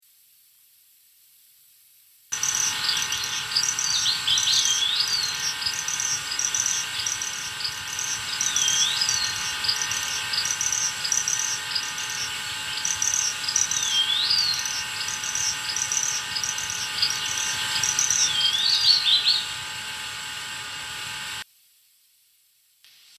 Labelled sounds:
Spotted Bush Warbler (Locustella thoracica)
- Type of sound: song
- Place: Omei Shan, China